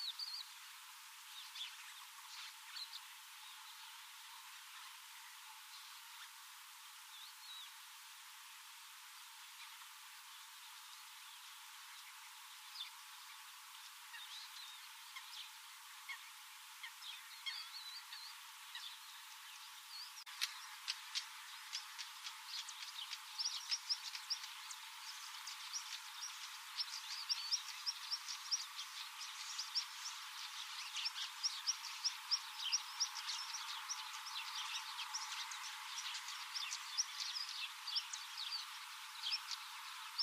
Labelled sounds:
European Stonechat (Saxicola rubicola)